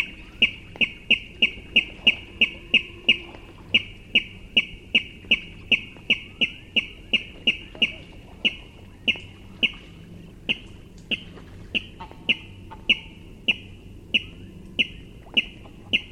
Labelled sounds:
Water Rail (Rallus aquaticus)
- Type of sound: song